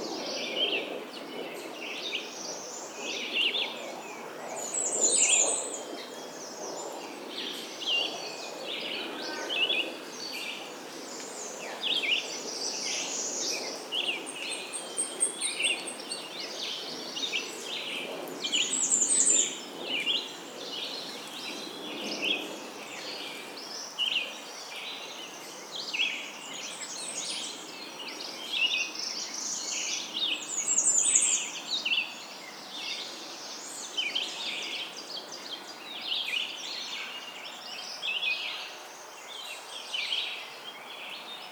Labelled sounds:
Bay-breasted Warbler (Setophaga castanea)
- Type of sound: song